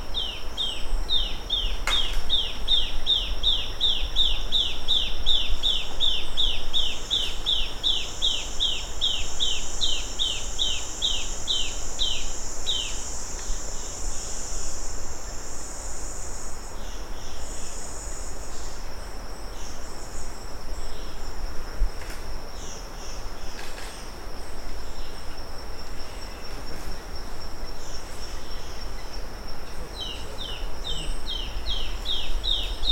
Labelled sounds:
Crescent-chested Puffbird (Malacoptila striata)
- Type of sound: song